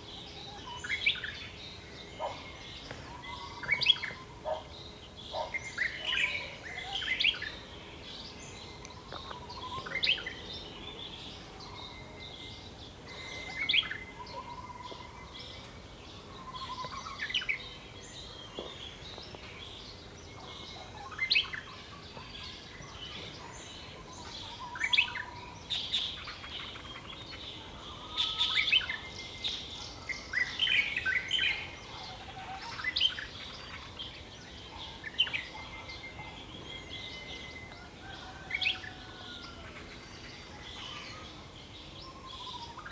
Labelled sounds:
Manchurian Bush Warbler (Horornis canturians)
- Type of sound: song